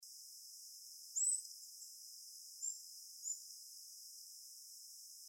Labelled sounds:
Orinoco Piculet (Picumnus pumilus)
- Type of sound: call
- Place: Ciudad Pérdida/ Puerto Santander, Amazonas, Colombia
- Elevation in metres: 320
- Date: 2022-02-18 10:30